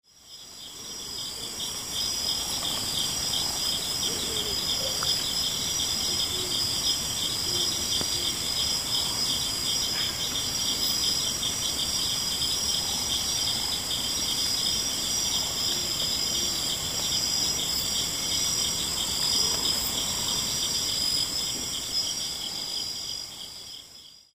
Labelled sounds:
Great Horned Owl (Bubo virginianus)
- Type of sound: song
- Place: Rancho El Rincón, El Carrizal, Villa de Álvarez Municipality, Colima, Mexico
- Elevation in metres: 1000
- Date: 2021-10-09 06:34
- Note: se escuchó al oeste